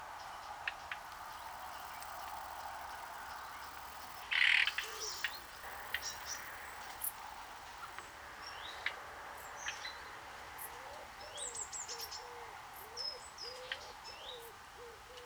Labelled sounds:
Common Nightingale (Luscinia megarhynchos)
- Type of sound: alarm call, call
- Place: Héliport CROSS Gris Nez (near Audinghen), Pas-de-Calais, Hauts-de-France, France
- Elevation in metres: 50
- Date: 2023-09-08 09:00